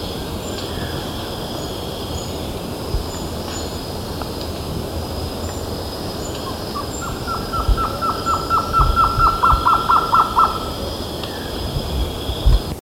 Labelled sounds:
Blue-crowned Trogon (Trogon curucui)
- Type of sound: song